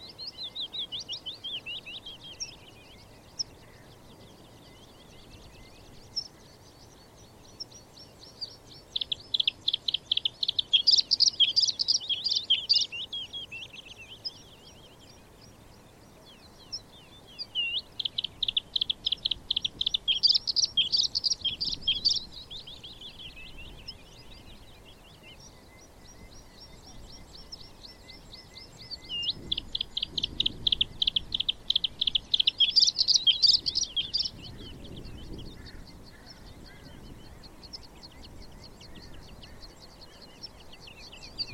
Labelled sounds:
Bluethroat (Luscinia svecica)
- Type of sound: song